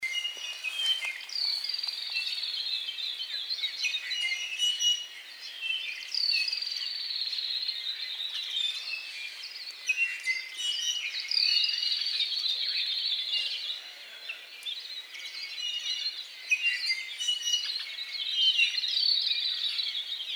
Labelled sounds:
Hawaii Akepa (Loxops coccineus)
- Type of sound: call, song
- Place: Hakalau NWR, E slope Mauna Kea, Hawai'i (Big Island), HA, United States
- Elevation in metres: 1900
- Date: 2014-04-12 12:00
- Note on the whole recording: Natural songs and calls from at least 3 birds in O'hia-dominated fairly natural forest. The songs (the loose, descending trills) become louder after about 0:40, unfortunately, some very loud I'iwi mask some of the detail. A few calls (the 'tee-LEEee') are given starting about 2:50. On occasion, these birds chased around the canopy of the flowering O'hias